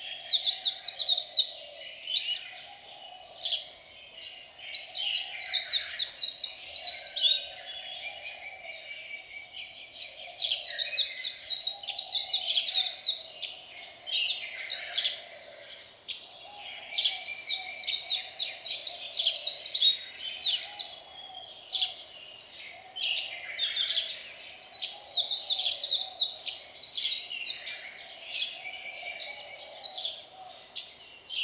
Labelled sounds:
Swinhoe's White-eye (Zosterops simplex)
- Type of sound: dawn song